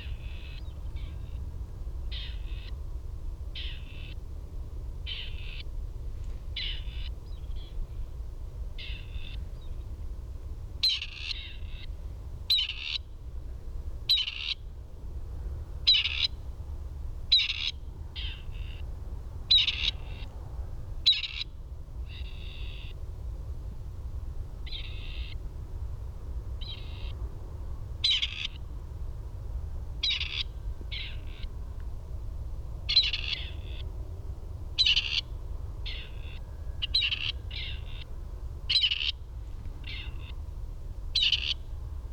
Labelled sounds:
Grey Partridge (Perdix perdix)
- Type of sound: call